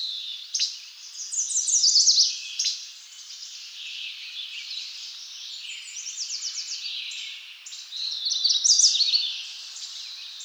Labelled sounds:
Least Flycatcher (Empidonax minimus)